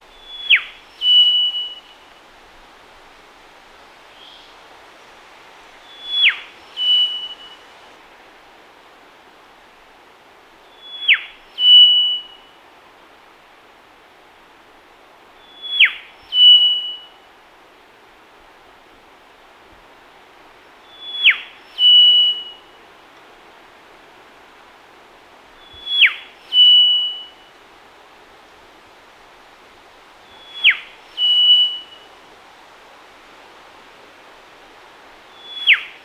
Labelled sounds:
Olive Whistler (Pachycephala olivacea)
- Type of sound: song
- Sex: male
- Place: Barrington Tops, New South Wales, Australia
- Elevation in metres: 1400
- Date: 2017-01-14 10:30
- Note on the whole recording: Typical call. Male observed calling. Female present also